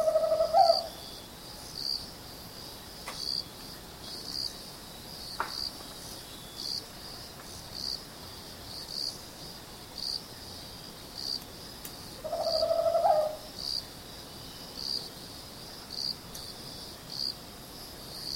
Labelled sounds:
Tropical Screech Owl (Megascops choliba)
- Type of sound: song